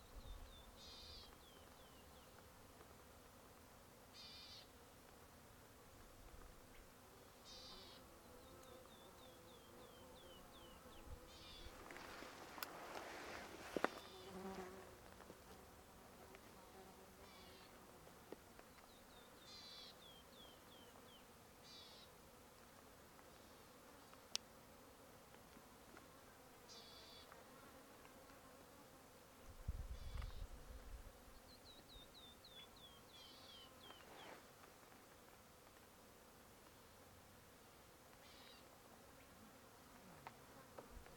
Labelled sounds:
Black-tailed Gnatcatcher (Polioptila melanura)
- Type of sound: call